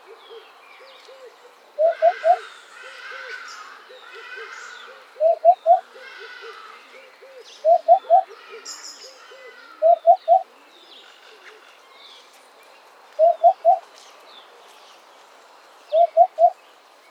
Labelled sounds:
African Hoopoe (Upupa africana)
- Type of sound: song